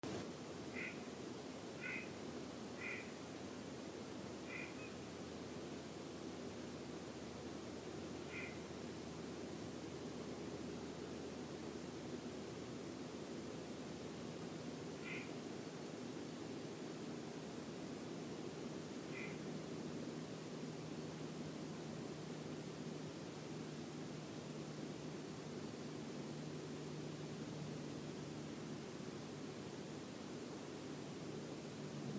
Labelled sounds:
Eurasian Jay (Garrulus glandarius)
- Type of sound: alarm call
- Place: Siebentischwald, Augsburg, Bavarian Swabia, Bavaria -rewe.tassi 1, Germany
- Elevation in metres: 500
- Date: 2017-03-11 07:30